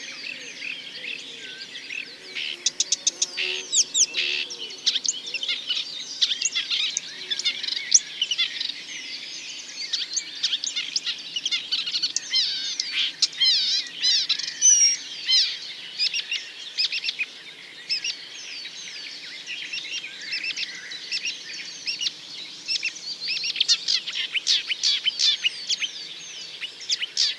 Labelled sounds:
Marsh Warbler (Acrocephalus palustris)
- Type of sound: song